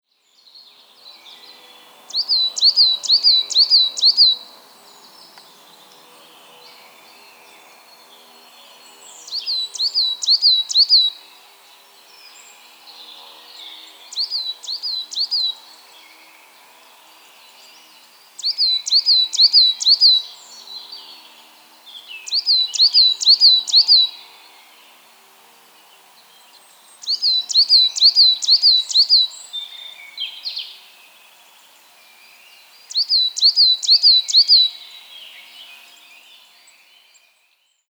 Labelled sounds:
Coal Tit (Periparus ater)
- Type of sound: song
- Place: Naturpark Stromberg-Heuchelberg, Baden-Württemberg, Germany
- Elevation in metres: 420
- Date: 2015-04-15
- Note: Perched on large Fir tree. Mixed forest, late morning